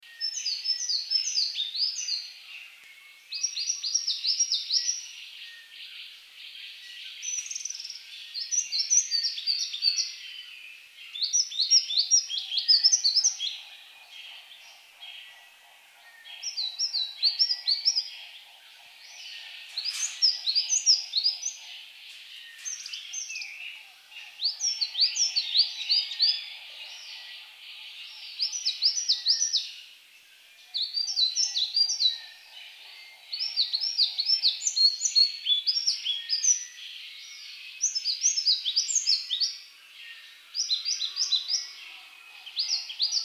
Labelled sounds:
Yellow-throated Woodland Warbler (Phylloscopus ruficapilla)
- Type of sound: song
- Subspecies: ochrogularis
- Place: Uswun Unga Scarp Fores Nat Forest Reserve, above Uluti, Udzungwa Mts., Tanzania
- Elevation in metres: 1600
- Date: 2017-10-04 06:09